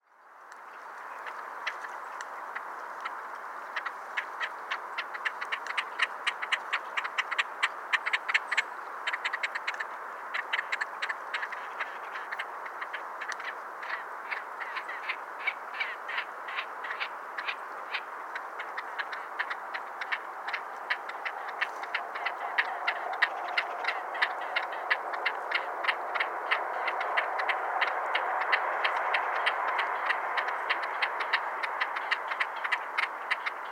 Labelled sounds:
Great Crested Grebe (Podiceps cristatus)
- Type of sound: call, duet, song
- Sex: female, male
- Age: adult
- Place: Bergianska trädgården (near Stockholm), Stockholm Municipality, Stockholms län, Sweden
- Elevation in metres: 10
- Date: 2022-04-02 12:00
- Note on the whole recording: Several pairs in the area on breeding territory